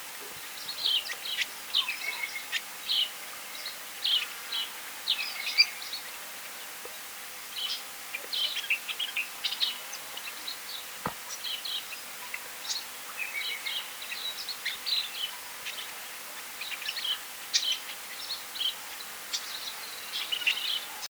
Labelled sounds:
Orange River White-eye (Zosterops pallidus)
- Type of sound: call
- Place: Onseepkans, Northern Cape, South Africa
- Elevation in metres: 380
- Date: 2017-09-14